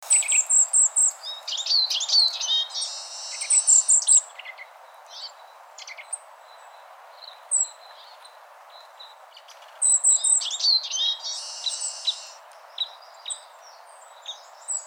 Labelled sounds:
Goldcrest (Regulus regulus)
- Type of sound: call, song
- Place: Siebentischwald, Augsburg, Bavarian Swabia, Bavaria, Germany
- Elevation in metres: 500
- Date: 2017-03-05 11:00
- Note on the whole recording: "..& subsong & contact call" -- in mixed forest - habi: 'negraweg'